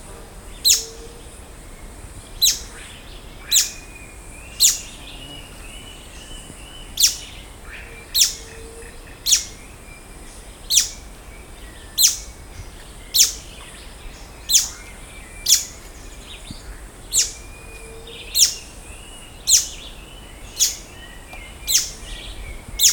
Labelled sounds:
Buff-browed Foliage-gleaner (Syndactyla rufosuperciliata)
- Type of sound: call